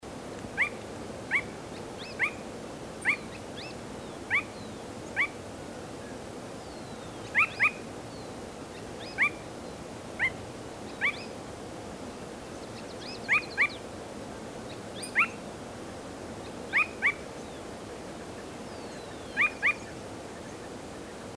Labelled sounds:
Blackish Tapaculo (Scytalopus latrans)
- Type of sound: call
- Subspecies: subcinereus
- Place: Azuay: upper Yunguilla Valley, Ecuador
- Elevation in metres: 1650
- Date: 2004-02-27 07:15